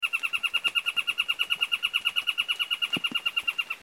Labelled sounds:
Narino Tapaculo (Scytalopus vicinior)
- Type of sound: song
- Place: Montezuma trail, Pueblo Rico, Risaralda, Colombia
- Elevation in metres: 1700
- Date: 2017-12-03 11:00